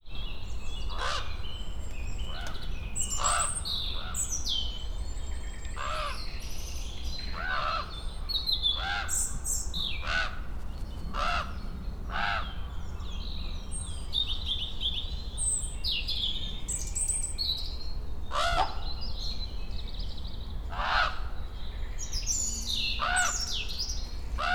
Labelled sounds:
Northern Raven (Corvus corax)
- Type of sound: call
- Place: Kreisfreie Stadt Frankfurt am Main (near Frankfurt), Darmstadt, Hessen, Germany
- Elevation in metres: 140
- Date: 2022-05-17 18:00